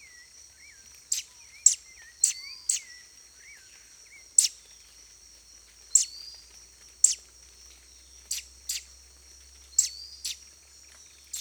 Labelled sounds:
Wedge-billed Woodcreeper (Glyphorynchus spirurus)